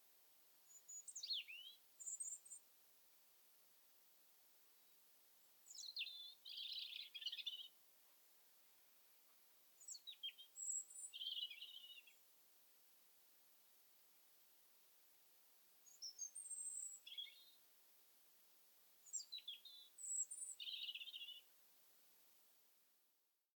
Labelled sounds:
European Robin (Erithacus rubecula)
- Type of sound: song